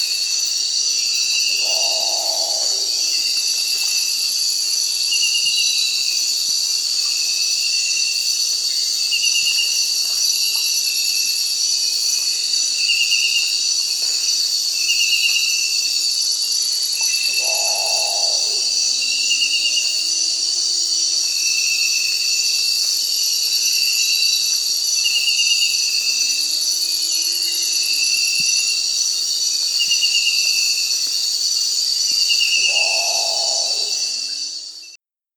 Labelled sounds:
Great Potoo (Nyctibius grandis)
- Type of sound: song
- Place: Sani Lodge, Sucumbíos, Ecuador
- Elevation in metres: 240
- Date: 2019-05-18 05:30